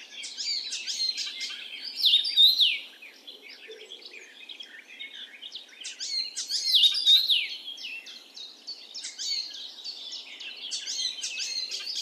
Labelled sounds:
Common Rosefinch (Carpodacus erythrinus)
- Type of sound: song